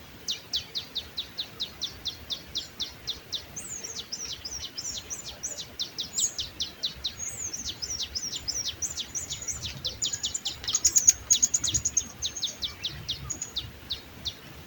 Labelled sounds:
Wine-throated Hummingbird (Selasphorus ellioti)
- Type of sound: song
- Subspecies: ellioti
- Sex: male
- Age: adult
- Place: Montetik, San Cristóbal de las Casas, Chiapas, Mexico
- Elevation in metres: 2600
- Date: 2021-09-18 09:00